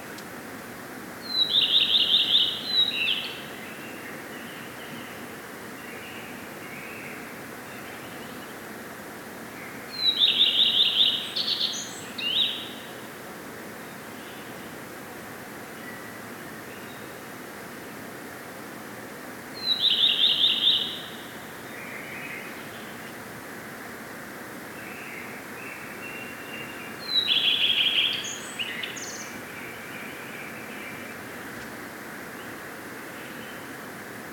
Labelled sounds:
Common Redstart (Phoenicurus phoenicurus)
- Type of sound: song